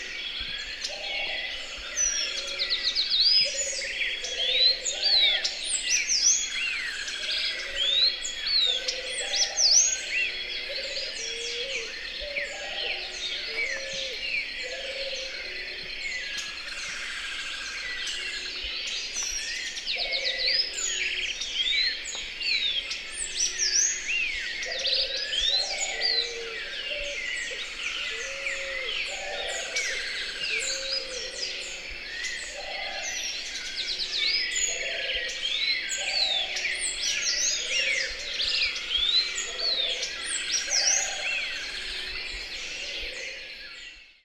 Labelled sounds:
Black-goggled Tanager (Trichothraupis melanops)
- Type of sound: song